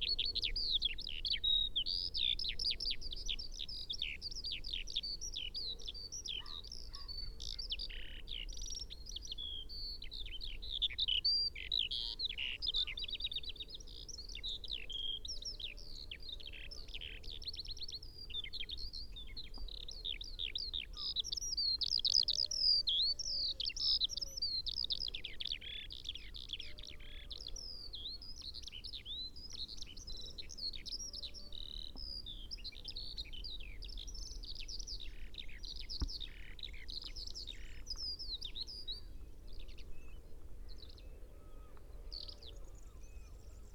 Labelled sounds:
Eurasian Skylark (Alauda arvensis)
- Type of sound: song